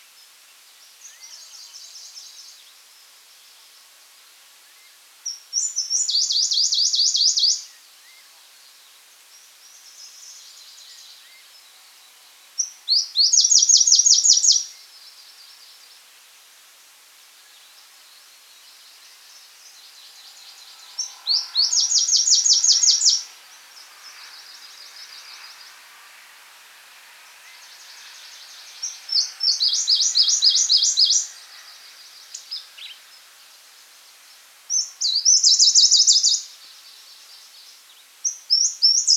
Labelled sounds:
Claudia's Leaf Warbler (Phylloscopus claudiae)